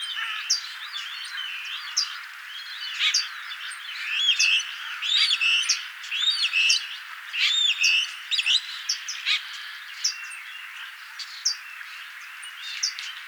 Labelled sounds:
Plumbeous Rail (Pardirallus sanguinolentus)